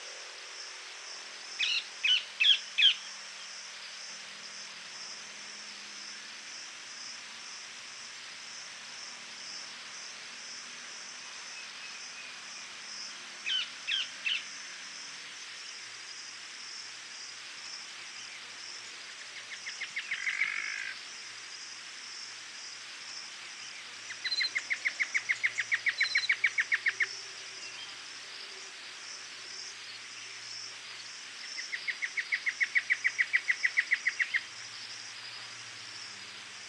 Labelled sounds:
Black-hooded Antwren (Formicivora erythronotos)